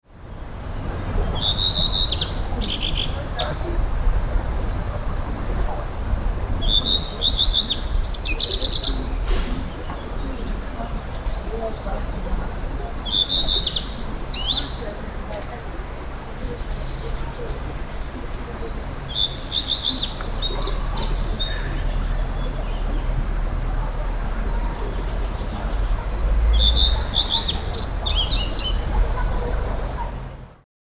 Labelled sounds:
Common Redstart (Phoenicurus phoenicurus)
- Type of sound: song
- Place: Karkonosze National Park, Karpacz, Poland
- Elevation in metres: 800
- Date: 2012-06-03 08:30